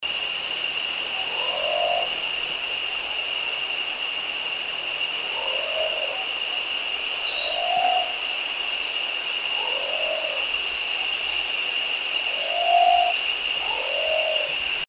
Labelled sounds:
Short-billed Pigeon (Patagioenas nigrirostris)
- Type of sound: call
- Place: Bosque del Rio Tigre Lodge, Osa Peninsula, Costa Rica
- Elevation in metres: 130
- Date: 2014-01-22 10:30